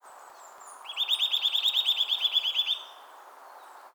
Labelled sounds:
Eurasian Nuthatch (Sitta europaea)
- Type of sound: song
- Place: Frankfurt am Main, Germany
- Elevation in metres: 140
- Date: 2022-12-18 08:30